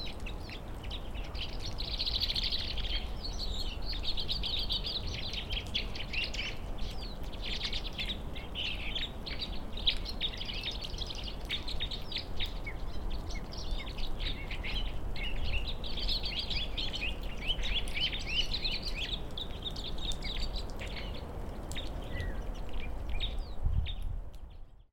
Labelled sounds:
Two-barred Crossbill (Loxia leucoptera)
- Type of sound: song